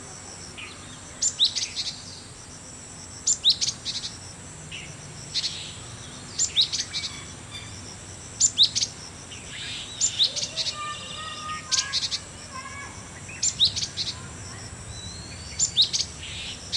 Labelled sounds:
Cinereous Tit (Parus cinereus)
- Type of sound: call